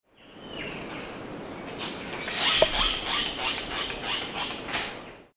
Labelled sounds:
White Tern (Gygis alba)
- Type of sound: alarm call, call
- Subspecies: candida
- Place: Fituta, Manu'a, United States
- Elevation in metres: 500
- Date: 2014-02-05 11:00
- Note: Birds flying over canopy